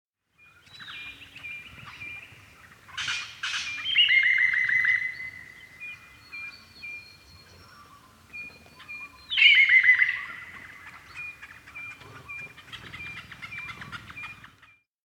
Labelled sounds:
White-browed Babbler (Pomatostomus superciliosus)
- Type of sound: song
- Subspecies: gilgandra
- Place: The Pilliga, New South Wales, Australia
- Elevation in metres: 320
- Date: 2020-06-27 08:00